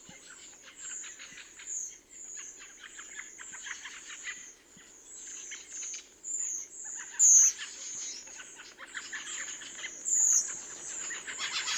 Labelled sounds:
Fieldfare (Turdus pilaris)
- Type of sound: flight call